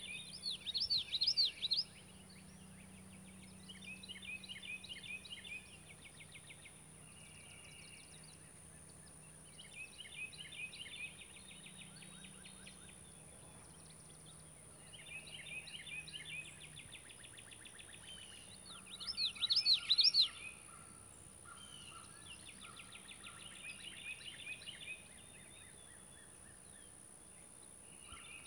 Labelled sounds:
Common Yellowthroat (Geothlypis trichas)
- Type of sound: song
- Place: Iola, Grimes County, Texas, United States
- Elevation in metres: 60
- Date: 1990-04-01 11:30
- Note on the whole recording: The "witchee, witchee, witch" is the yellowthroat. Several others singing in the close background. Equipment was Panasonic SV255 DAT recorder and a Sennheiser ME88 microphone. The original recording is now archived at the Dudley T. Dougherty Natural Sounds Collection at Normanna, Texas